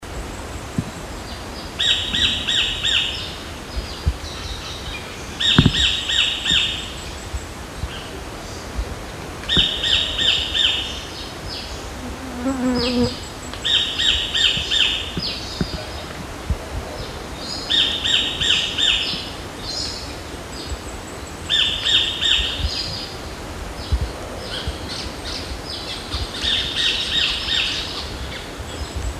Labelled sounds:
Collared Kingfisher (Todiramphus chloris)
- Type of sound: song
- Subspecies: alberti
- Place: Ranongga, Western Province, Solomon Islands
- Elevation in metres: 150
- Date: 2006-12-15 07:47
- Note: Not seen. Tape ref. B 586-596